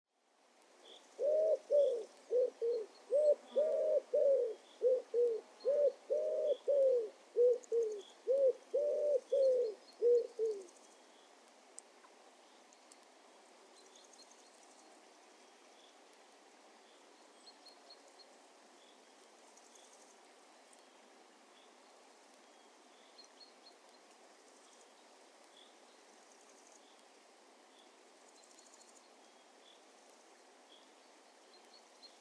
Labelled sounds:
Common Wood Pigeon (Columba palumbus)
- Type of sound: song
- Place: Lümanda vald, Saaremaa, Estonia
- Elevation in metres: 0
- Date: 2017-07-14 08:10